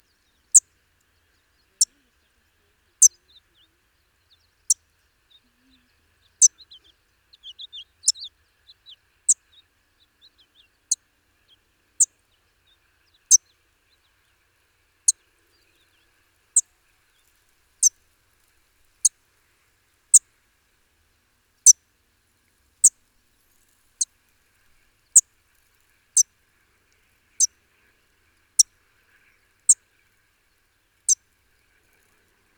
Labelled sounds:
Striped Sparrow (Oriturus superciliosus)
- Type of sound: call
- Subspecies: superciliosus
- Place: Parque las maravillas, Topilejo, Mexico
- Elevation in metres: 2900
- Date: 2018-06-10 11:00